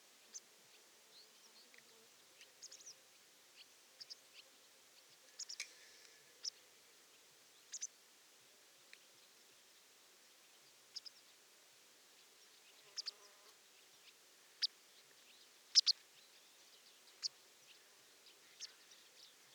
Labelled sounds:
White Wagtail (Motacilla alba)
- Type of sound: flight call
- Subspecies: personata
- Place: Zavkhan, Uvs, Mongolia
- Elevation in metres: 1100
- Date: 2022-09-05 18:30